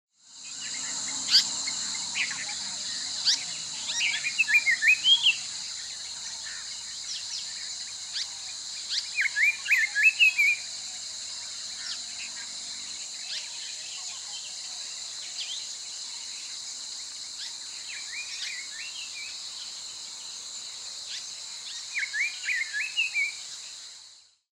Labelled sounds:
Indian Paradise Flycatcher (Terpsiphone paradisi)
- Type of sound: call, song
- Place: Udawalawa area, Sri Lanka
- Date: 2016-03-29 7:00